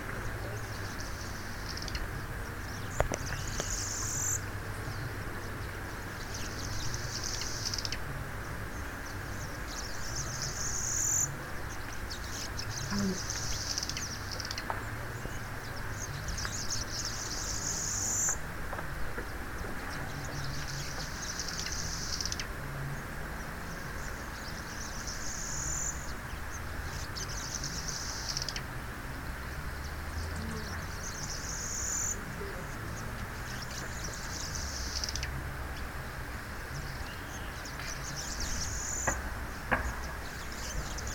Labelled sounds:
Blue-and-white Swallow (Pygochelidon cyanoleuca)
- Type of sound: flight call